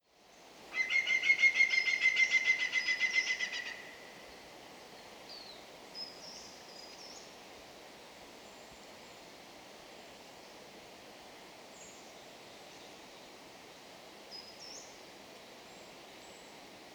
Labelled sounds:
Iberian Green Woodpecker (Picus sharpei)
- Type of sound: song
- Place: Sainte-Colombe-sur-Guette, Aude, Occitanie, France
- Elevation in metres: 1100
- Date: 2021-02-20 16:10
- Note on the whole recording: Picus sharpei or Picus sharpei x viridis. High-pass filtered (750Hz, 6dB). fr-2le + pro mini parabolic